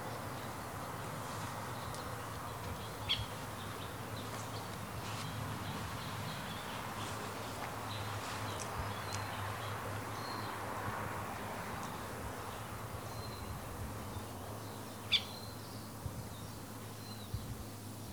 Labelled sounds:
Hawaii Elepaio (Chasiempis sandwichensis)
- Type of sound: call